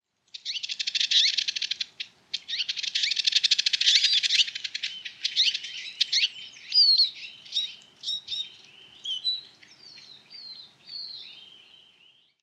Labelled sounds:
Eurasian Siskin (Spinus spinus)
- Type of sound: call
- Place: Bådahällan, Umeå Municipality, Västerbotten County, Sweden
- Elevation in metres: 0
- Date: 2023-04-06 07:30
- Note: SNR 35dB (ISO/ITU)